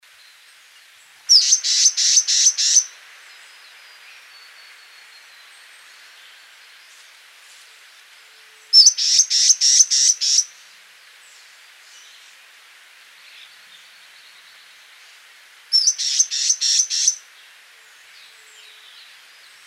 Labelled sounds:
Rufous-tailed Antbird (Drymophila genei)
- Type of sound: song
- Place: Pedra Redonda, São Francisco Xavier, São José dos Campos, São Paulo, Brazil
- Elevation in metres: 1850
- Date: 2018-12-02 07:00
- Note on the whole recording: DCB 753-5